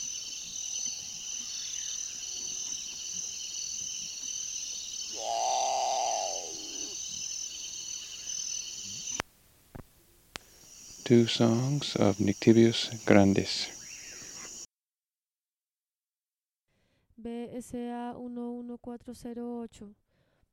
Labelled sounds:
Great Potoo (Nyctibius grandis)